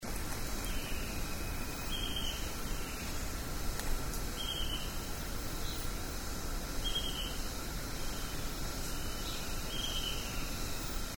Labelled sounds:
Streak-headed White-eye (Heleia squamiceps)
- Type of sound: call
- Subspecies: squamiceps
- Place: Sulawesi: nr Molino, Lompobattang Mts, Indonesia
- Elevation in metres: 950
- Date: 2011-08-27 10:00
- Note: not seen. [ID based on seeing the species calling at a later time]